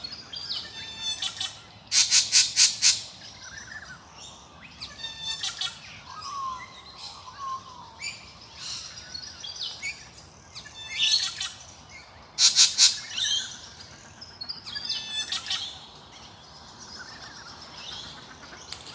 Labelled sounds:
Spangled Drongo (Dicrurus bracteatus)
- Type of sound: song
- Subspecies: bracteatus
- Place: Albany Creek, Moreton Bay Region, Queensland, Australia
- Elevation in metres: 40
- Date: 2020-10-05 05:48